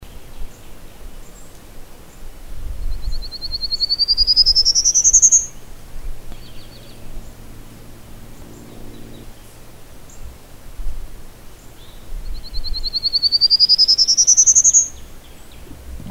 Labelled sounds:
Prairie Warbler (Setophaga discolor)
- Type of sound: song
- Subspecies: discolor
- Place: Forks of the River, Knoxville, Tennessee, United States
- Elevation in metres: 100
- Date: 2009-06-03